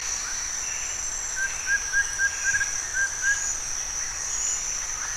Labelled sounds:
Wing-barred Piprites (Piprites chloris)
- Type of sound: song
- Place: Carajás, Aguas Claras area, Pará, Brazil
- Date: 2005-01-20 10:30
- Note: ID certainty 100%. (Archiv. tape 356 side B track 24 seq. B)